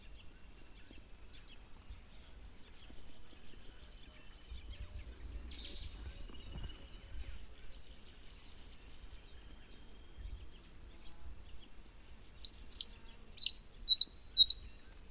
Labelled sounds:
Meyer's Parrot (Poicephalus meyeri)
- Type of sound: call